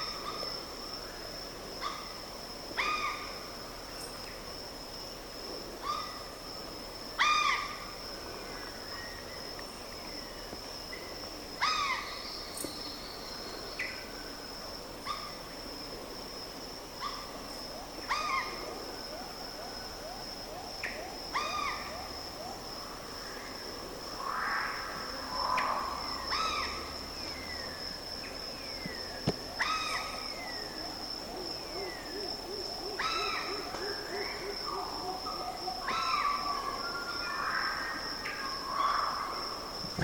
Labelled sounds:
Grey Crow (Corvus tristis)
- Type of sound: call